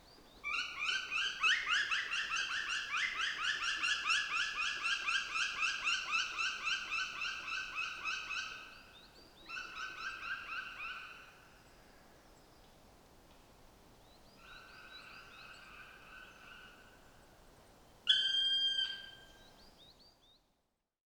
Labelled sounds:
Black Woodpecker (Dryocopus martius)